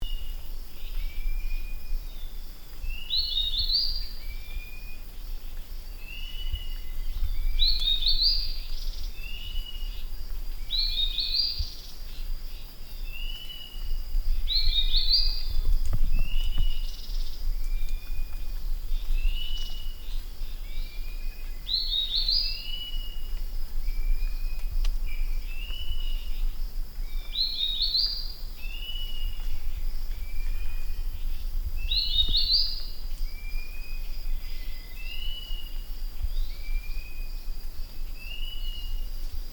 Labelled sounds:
Grey-headed Canary-flycatcher (Culicicapa ceylonensis)
- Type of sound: song
- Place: Mang Den, Vietnam
- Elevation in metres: 1250